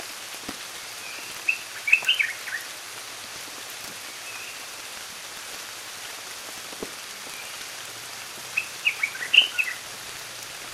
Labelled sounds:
Olive-winged Bulbul (Pycnonotus plumosus)
- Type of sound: song
- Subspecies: plumosus
- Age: adult
- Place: Way Kambas NP, Lampung, Sumatra, Indonesia
- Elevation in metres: 30
- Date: 2016-04-12 09:00